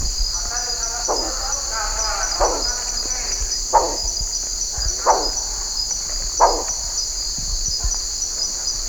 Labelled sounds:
Wallace's Scops Owl (Otus silvicola)
- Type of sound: call
- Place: Kisol, Flores, Indonesia
- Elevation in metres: 150
- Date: 1997-08-13